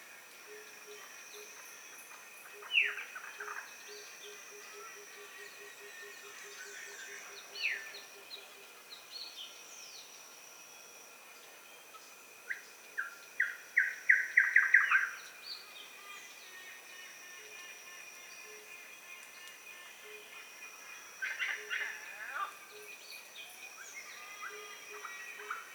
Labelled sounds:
Yellow-casqued Hornbill (Ceratogymna elata)